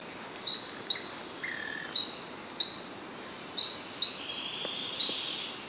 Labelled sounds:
Slaty-headed Tody-Flycatcher (Poecilotriccus sylvia)
- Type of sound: call
- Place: Santa María, Boyacá, Colombia
- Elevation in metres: 800
- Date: 2016-06-23 09:00